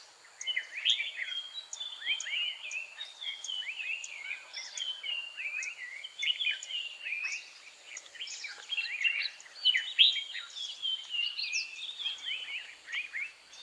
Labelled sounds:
Puff-throated Babbler (Pellorneum ruficeps)
- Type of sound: song
- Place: Manipal, Udupi, Karnataka, India
- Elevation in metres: 100
- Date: 2016-11-23 08:00